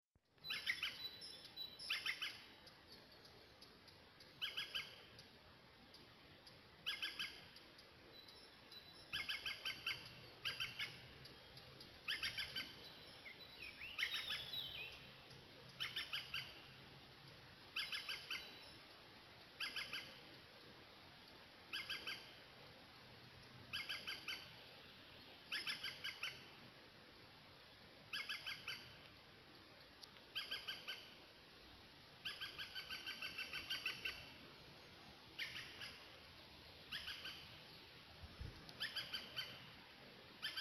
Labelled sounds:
European Green Woodpecker (Picus viridis)
- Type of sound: alarm call
- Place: Novi Sad (near Kać), Južnobački okrug, Vojvodina, Serbia
- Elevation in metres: 80
- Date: 2017-05-20 14:00
- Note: The recording is not modified. The habitat is a 25 year old Populus sp. forest, with some Salix alba. When i used a playback,he/she came close to me clinging on a tree about 6-7meters from me. Did not had the time to determine the sex. The recording distance is from about a 50meters. It was a sunny afternoon,with some clouds and some wind